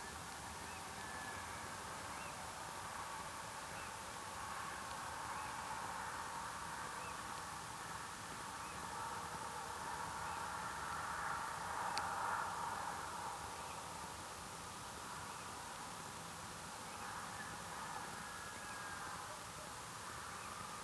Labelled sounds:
Little Owl (Athene noctua)